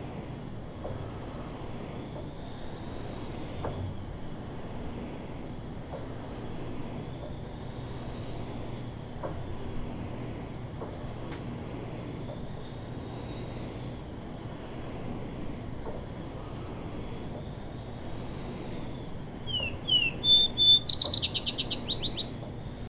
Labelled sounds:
Vesper Sparrow (Pooecetes gramineus)
- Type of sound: song